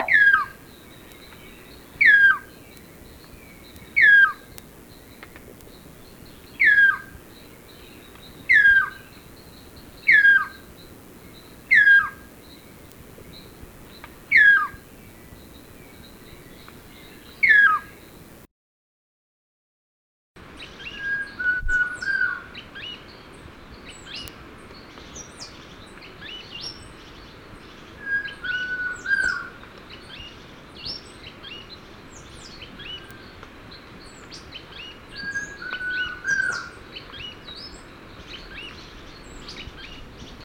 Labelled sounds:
Chestnut-crowned Antpitta (Grallaria ruficapilla)